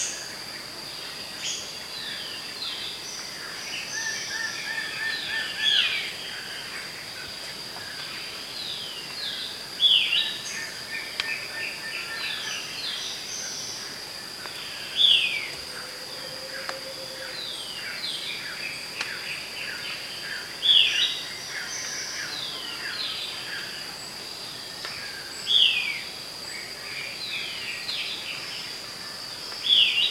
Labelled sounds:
Euler's Flycatcher (Lathrotriccus euleri)
- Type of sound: dawn song